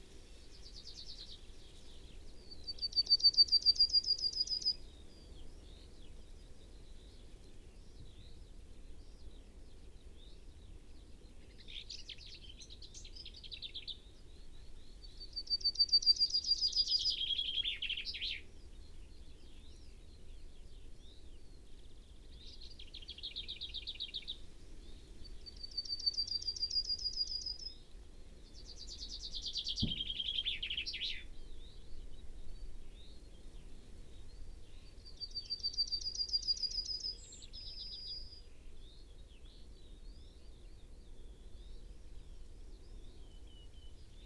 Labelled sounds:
Yellowhammer (Emberiza citrinella)
- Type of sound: song
- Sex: male
- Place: Ryedale District (near West Heslerton), North Yorkshire, England, United Kingdom
- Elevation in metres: 170
- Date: 2015-06-03 06:21